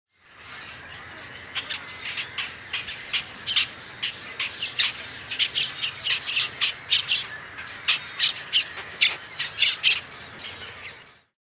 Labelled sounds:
Tricolored Blackbird (Agelaius tricolor)
- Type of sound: begging call, call, flight call
- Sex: female
- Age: juvenile
- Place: Jacumba Hot Springs, pond and marsh, San Diego County, California, United States
- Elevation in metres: 850
- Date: 2015-04-19 10:29
- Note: a female (lower-pitched calls) flies to juvenile (higher squeaky calls) in bushes and calls more after landing many juveniles are in bushes by colony